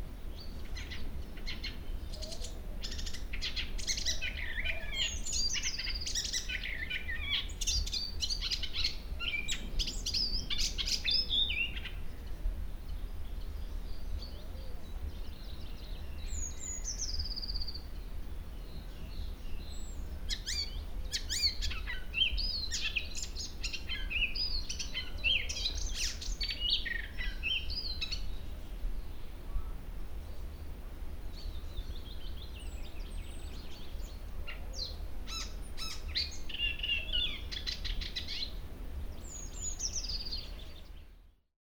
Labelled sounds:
Icterine Warbler (Hippolais icterina)
- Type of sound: song